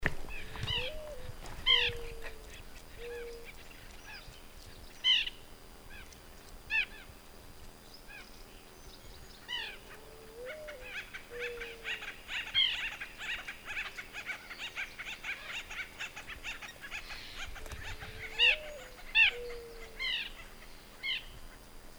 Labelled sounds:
White-breasted Nuthatch (Sitta carolinensis)
- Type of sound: call
- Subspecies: aculeata
- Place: Pinnacles National Park, San Benito, California, United States
- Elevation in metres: 300
- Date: 2010-08-08 06:44
- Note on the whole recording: Individual No 2, 2nd recording of it